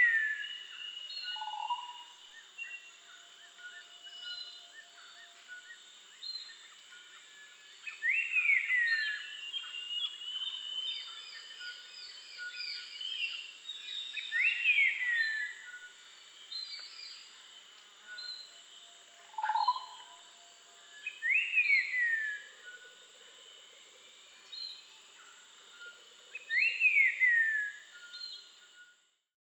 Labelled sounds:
Slate-colored Grosbeak (Saltator grossus)
- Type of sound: song